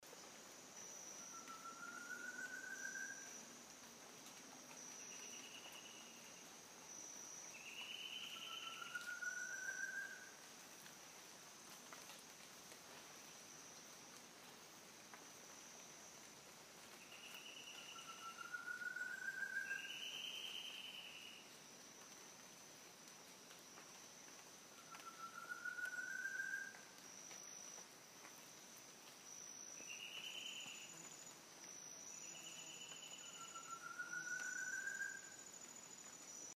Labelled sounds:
Thicket Antpitta (Hylopezus dives)
- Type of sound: song
- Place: San Ramón Canton, Alajuela, Reserva Biológica Alberto Brenes Mesen, Costa Rica
- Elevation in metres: 1100
- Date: 2014-01-21 13:30
- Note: Grabada con Iphone 4s, Acompaña, Victor Acosta, Ariel Fonseca y Valerie Madrigal